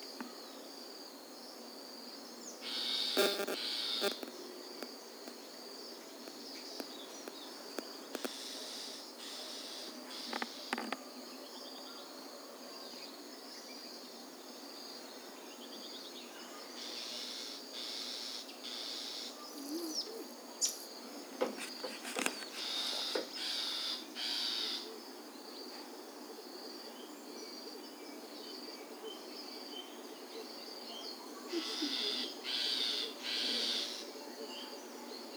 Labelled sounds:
Northern Fiscal (Lanius humeralis)
- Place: Karatu, Karatu, Arusha Region, Tanzania
- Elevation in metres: 1500
- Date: 2023-04-27 17:30